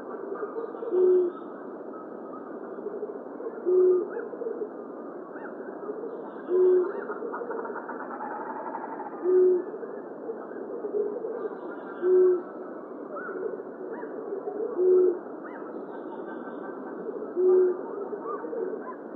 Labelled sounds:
Long-eared Owl (Asio otus)
- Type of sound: song